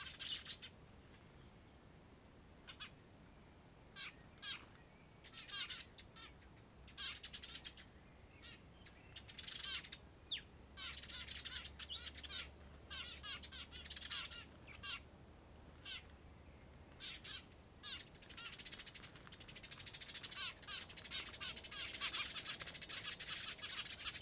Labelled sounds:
Eurasian Tree Sparrow (Passer montanus)